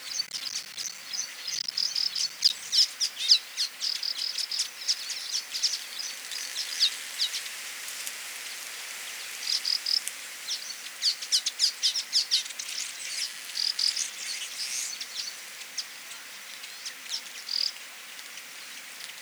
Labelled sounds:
Rüppell's Weaver (Ploceus galbula)